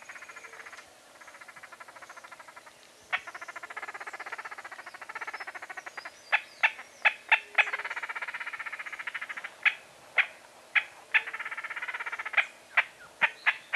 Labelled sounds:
Henna-capped Foliage-gleaner (Clibanornis rectirostris)